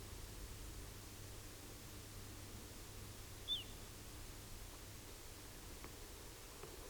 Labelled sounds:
Little Ringed Plover (Charadrius dubius)
- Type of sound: flight call, nocturnal flight call
- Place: Tjele, Viborg Municipality, Central Denmark Region, Denmark
- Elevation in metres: 10
- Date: 2022-07-11 00:00